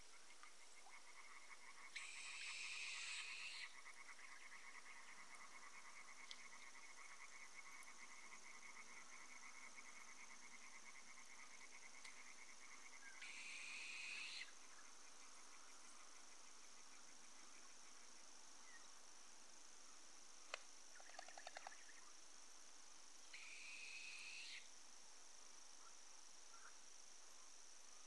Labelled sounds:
Short-eared Owl (Asio flammeus)